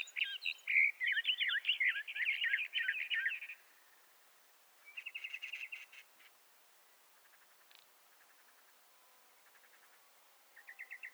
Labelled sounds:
Bendire's Thrasher (Toxostoma bendirei)
- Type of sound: song